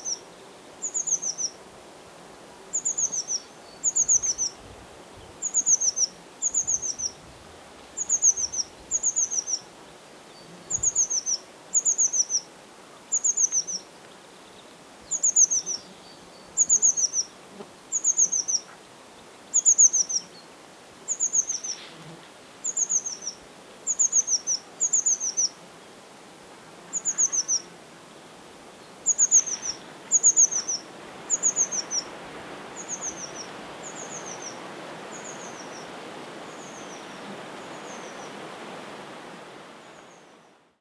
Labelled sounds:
Eurasian Blue Tit (Cyanistes caeruleus)
- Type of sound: call